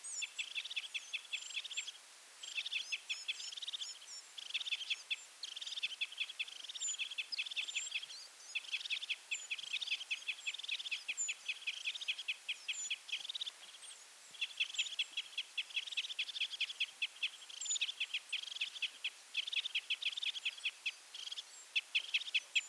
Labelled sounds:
Red Crossbill (Loxia curvirostra)
- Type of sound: alarm call, call, flight call
- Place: Carrefour du Massacre (near Lajoux), Jura, Bourgogne-Franche-Comté, France
- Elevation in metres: 1400
- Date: 2020-12-31 10:00